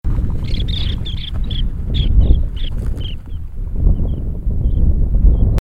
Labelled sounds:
Baird's Sandpiper (Calidris bairdii)
- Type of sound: call
- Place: Cerro de la Bandera, Puerto Williams, Chile
- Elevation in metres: 600
- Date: 2010-01-18 13:00